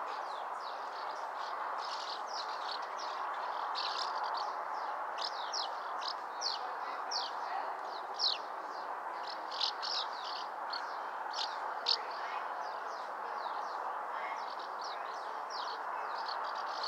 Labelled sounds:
Common House Martin (Delichon urbicum)
- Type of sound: flight call